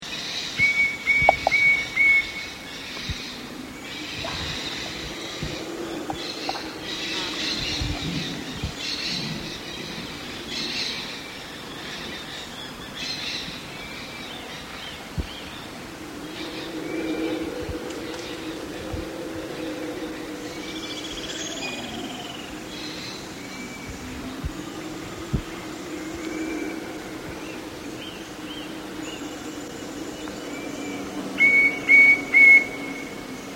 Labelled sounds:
Ringed Woodpecker (Celeus torquatus)
- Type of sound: call
- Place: Buena Vista, Santa Cruz, Bolivia
- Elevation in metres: 325
- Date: 1999-08-24 7:30
- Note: On the grounds of Robin Clark's Hotel Flora y Fauna